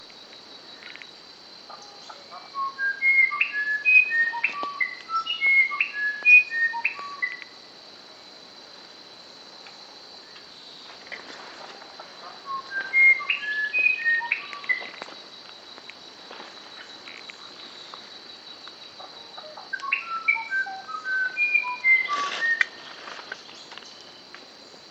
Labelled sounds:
Musician Wren (Cyphorhinus arada)
- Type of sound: song
- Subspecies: salvini
- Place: Wildsumaco, 5km NW Guagua Sumaco, Napo, Ecuador
- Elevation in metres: 1400
- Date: 2013-07-05 14:00
- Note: Inside secondary forest near ground